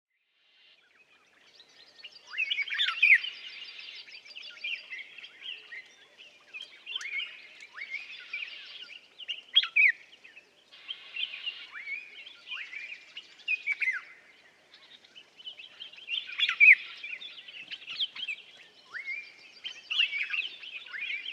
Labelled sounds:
Dark-capped Bulbul (Pycnonotus tricolor)
- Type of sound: song
- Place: Mogalakwena (near Melk River), Waterberg District Municipality, Limpopo, South Africa
- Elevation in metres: 1200
- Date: 2023-09-11 07:30